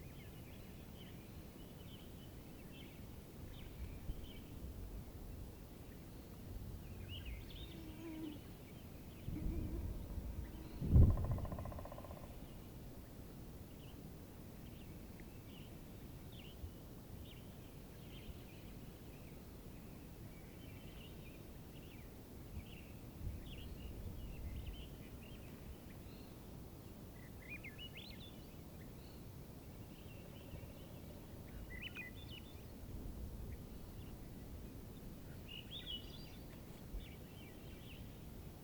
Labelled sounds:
Swainson's Thrush (Catharus ustulatus)